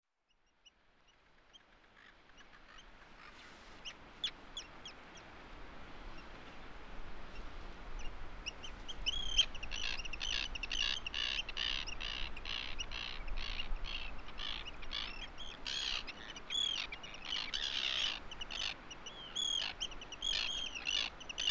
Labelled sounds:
Arctic Tern (Sterna paradisaea)
- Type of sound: flight call
- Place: Svalbard, Norway
- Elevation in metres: 80
- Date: 2007-07-04